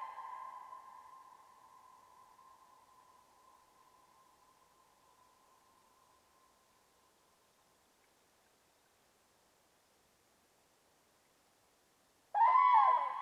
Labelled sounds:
Common Crane (Grus grus)
- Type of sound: call